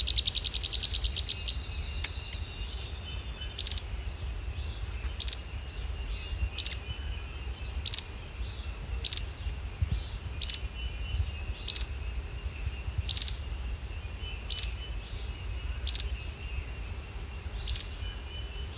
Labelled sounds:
White-throated Tyrannulet (Mecocerculus leucophrys)
- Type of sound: dawn song